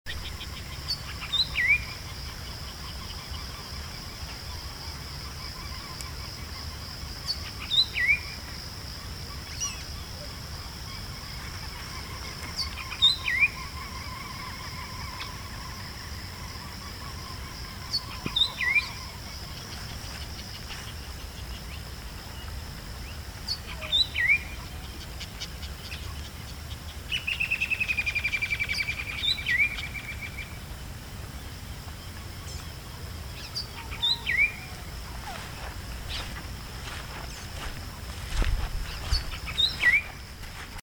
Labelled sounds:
Olivaceous Saltator (Saltator olivascens)
- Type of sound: song
- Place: Coloso, Sucre, Montes de Maria, Colombia
- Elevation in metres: 300
- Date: 2011-08-08 08:00